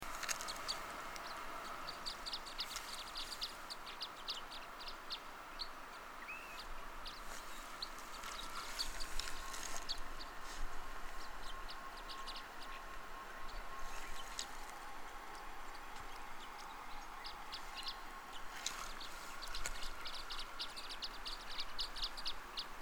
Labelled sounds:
Red Crossbill (Loxia curvirostra)
- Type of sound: call
- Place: Hills above Goldstream Provincial Park campground, Langford, Vancouver Island, BC, Canada
- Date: 2013-03-03 10:48